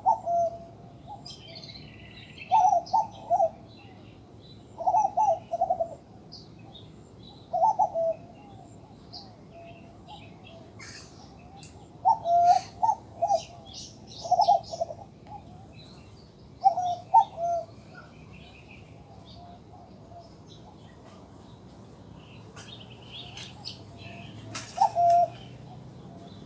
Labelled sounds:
Bar-shouldered Dove (Geopelia humeralis)
- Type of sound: song